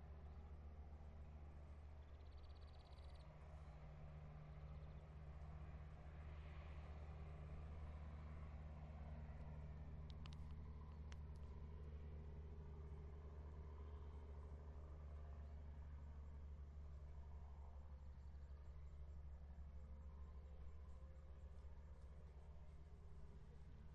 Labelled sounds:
Black-throated Thistletail (Asthenes harterti)
- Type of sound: song